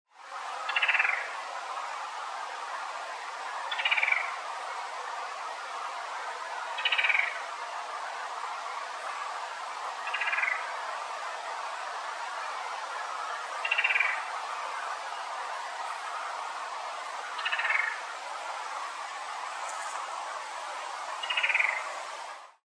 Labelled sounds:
Slaty Spinetail (Synallaxis brachyura)
- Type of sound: song
- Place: Reserva Entreaguas, Coello - Cocora, Ibagué, Tolima, Colombia
- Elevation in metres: 1200
- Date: 2017-09-14 7:02